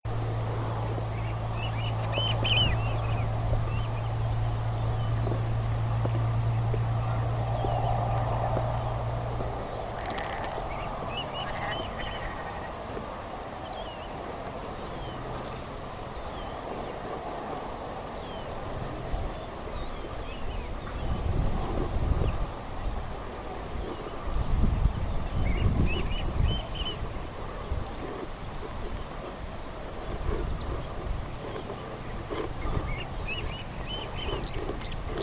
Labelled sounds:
Red-winged Francolin (Scleroptila levaillantii)
- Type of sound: call
- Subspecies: kikuyuensis
- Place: Ndorwa (near Bikongozo), Kabale, Western Region, Uganda
- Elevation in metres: 2000
- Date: 2018-05-25 11:30
- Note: Calling in farmbush S of Kabale wen we stopped for lunch